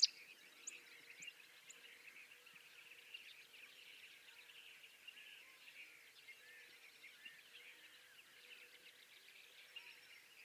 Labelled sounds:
Botteri's Sparrow (Peucaea botterii)
- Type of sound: dawn song